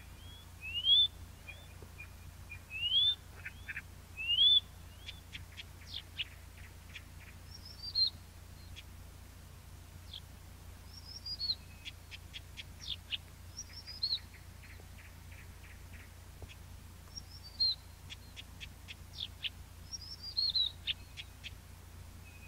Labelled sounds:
Blyth's Reed Warbler (Acrocephalus dumetorum)